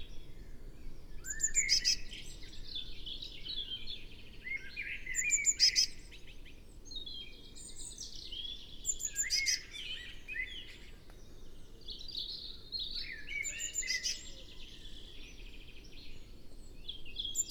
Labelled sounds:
Eurasian Blue Tit (Cyanistes caeruleus)
- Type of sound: call